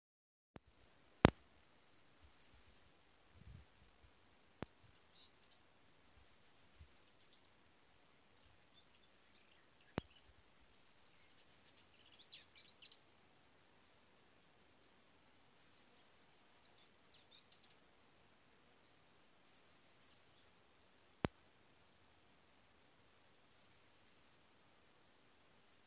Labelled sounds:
Eurasian Blue Tit (Cyanistes caeruleus)
- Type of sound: song
- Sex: male
- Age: adult
- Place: Mamak, Ağlasun, Burdur, Turkey
- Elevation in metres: 1100
- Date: 2017-04-12 10:15